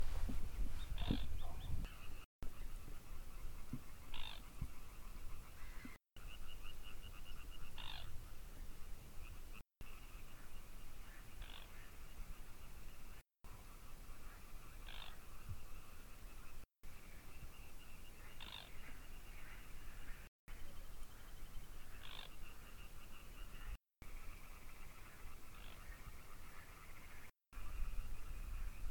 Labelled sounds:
Baillon's Crake (Zapornia pusilla)
- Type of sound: call
- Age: adult
- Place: Arrondissement d'Abbeville (near Noyelles-sur-Mer), Somme, Hauts-de-France, France
- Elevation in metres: 0
- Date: 2021-06-06 23:38